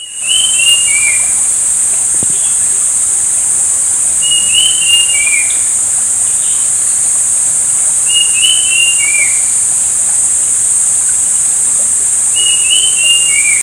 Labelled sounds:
Puff-throated Babbler (Pellorneum ruficeps)
- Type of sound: call
- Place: Yeoor Hills, SGNP, Thane, Maharashtra, India
- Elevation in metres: 140
- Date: 2014-07-26 08:50